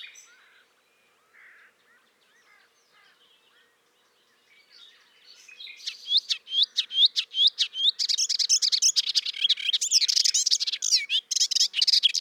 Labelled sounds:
Melodious Warbler (Hippolais polyglotta)
- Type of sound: song